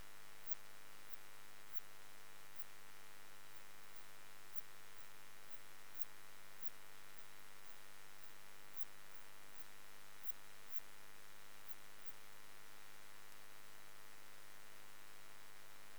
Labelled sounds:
Pink Bright Bush-cricket (Poecilimon roseoviridis)
- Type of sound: calling song
- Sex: male
- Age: adult
- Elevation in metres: 350
- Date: 2005-07-04
- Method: studio recording
- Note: original filename: PORV0507a_250.wav, 3 specimens together; POMM0507a und POMM0507b durch 50 s- Pause getrennt (gelöscht)